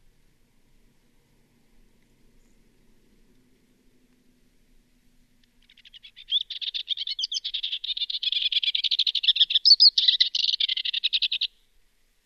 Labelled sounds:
Sykes's Warbler (Iduna rama)
- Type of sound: song